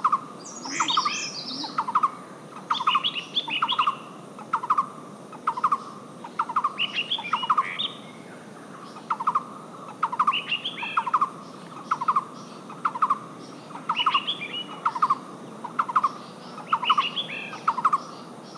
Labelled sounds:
Indochinese Barbet (Psilopogon annamensis)
- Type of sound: song